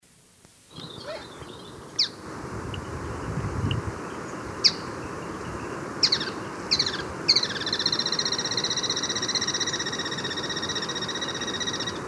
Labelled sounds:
Ash-colored Tapaculo (Myornis senilis)
- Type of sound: song
- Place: Morona-Santiago: Tambo de Ashilán, upper Río Upano, Ecuador
- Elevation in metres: 3150
- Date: 1993-02-17 06:00